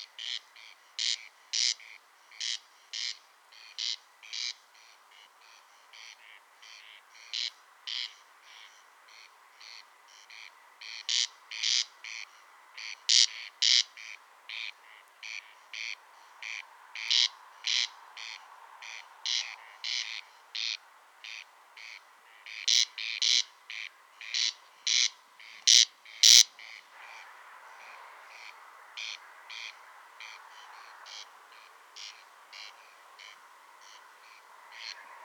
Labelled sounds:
Corn Crake (Crex crex)
- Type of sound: song